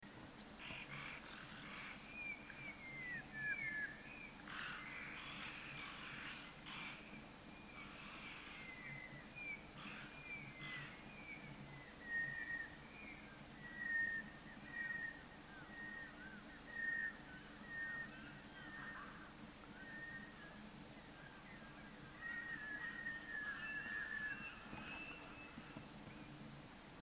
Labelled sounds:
White-winged Chough (Corcorax melanorhamphos)
- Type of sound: call
- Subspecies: whiteae
- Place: Monarto, South Australia, Australia
- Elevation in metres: 190
- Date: 2015-07-19 14:00
- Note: A flock of birds calling while moving through trees